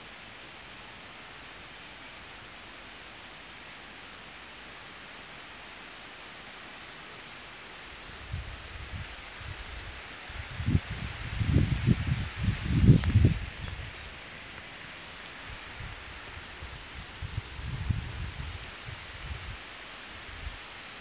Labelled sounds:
River Warbler (Locustella fluviatilis)
- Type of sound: song